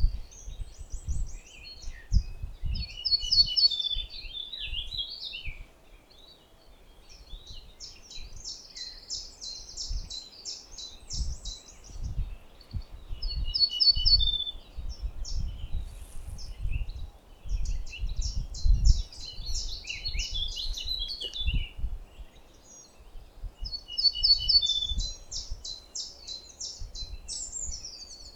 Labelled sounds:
Ortolan Bunting (Emberiza hortulana)
- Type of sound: song